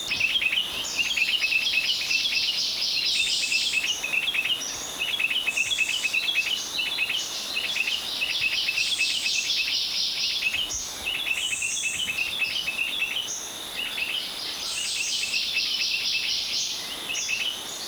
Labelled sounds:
Dapple-throat (Arcanator orostruthus)
- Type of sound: song
- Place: Nyumbanitu, Udzungwa Mts, Iringa Region, Tanzania
- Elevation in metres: 1660
- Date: 2002-12-07